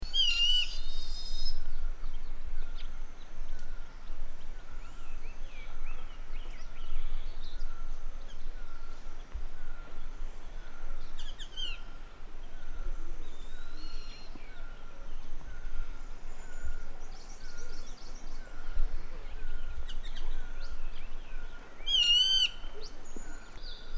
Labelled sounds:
White-throated Laughingthrush (Pterorhinus albogularis)
- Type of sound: call
- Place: Mandala Pass, Arunachal Pradesh, India
- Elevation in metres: 1700
- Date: 2011-04-15 15:40